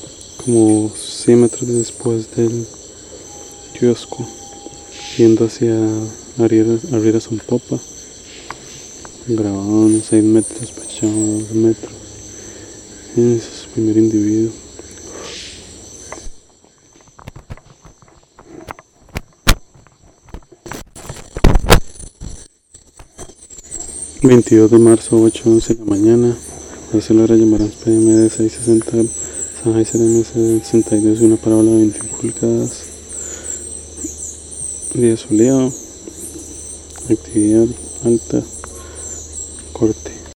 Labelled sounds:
Band-tailed Barbthroat (Threnetes ruckeri)
- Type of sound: song